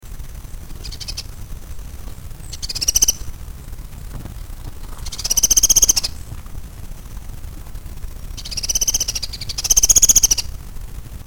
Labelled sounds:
Moss-backed Tanager (Bangsia edwardsi)
- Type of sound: call
- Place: Mashpi Reserve turnoff, 9km past La Delicia, Pichincha, Ecuador
- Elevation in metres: 1300
- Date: 2009-08-09 11:00
- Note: Intervals shortend (50%)